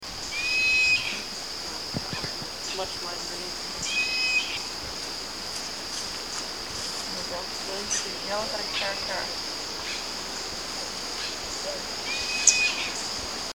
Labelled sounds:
Yellow-headed Caracara (Milvago chimachima)
- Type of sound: call
- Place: Wilson Botanical Garden, Las Cruces, Puntaneras, Costa Rica
- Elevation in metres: 1100
- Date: 1993-11-26
- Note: score for a single call